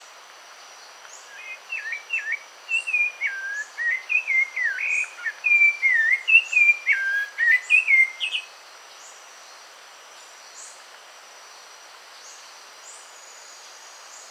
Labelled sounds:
Rufous-bellied Thrush (Turdus rufiventris)
- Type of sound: song
- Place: Brotas, Brotas, São Paulo, Brazil
- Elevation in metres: 650
- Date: 2019-12-24 17:30